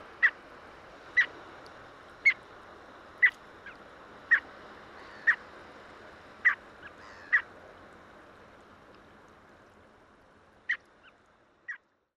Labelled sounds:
Red Knot (Calidris canutus)
- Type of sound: call